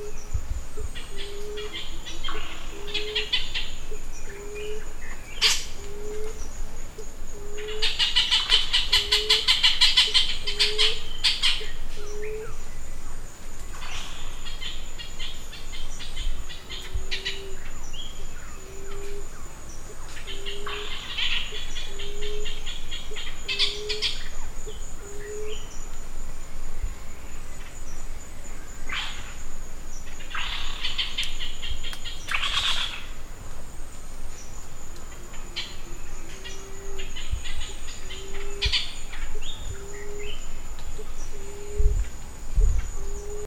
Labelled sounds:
Ochraceous Bulbul (Alophoixus ochraceus)
- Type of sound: call